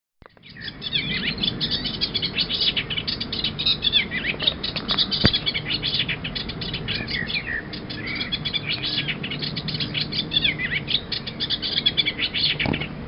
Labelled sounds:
Eastern Olivaceous Warbler (Iduna pallida)
- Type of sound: song
- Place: Osor, Općina Mali Lošinj, Primorje-Gorski Kotar County, Croatia
- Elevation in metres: 2
- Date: 2013-06-01 13:30